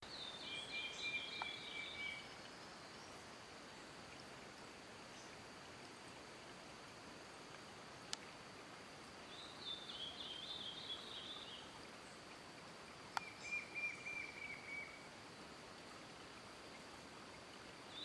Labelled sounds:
White-shouldered Fire-eye (Pyriglena leucoptera)
- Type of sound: song
- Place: Abelardo Luz, Santa Catarina, Brazil
- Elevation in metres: 750
- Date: 2016-08-29 09:30